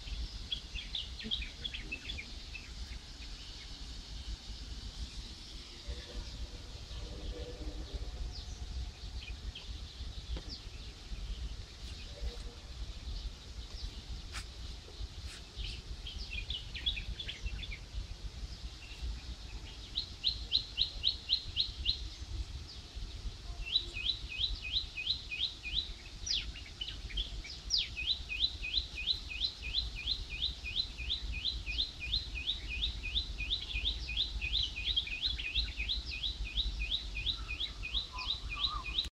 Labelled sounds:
Yellow-throated Bulbul (Pycnonotus xantholaemus)